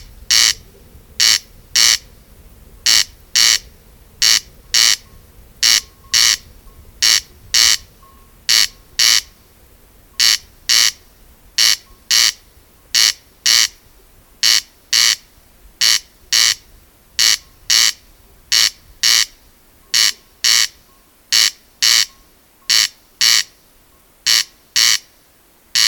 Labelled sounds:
Corn Crake (Crex crex)
- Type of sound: song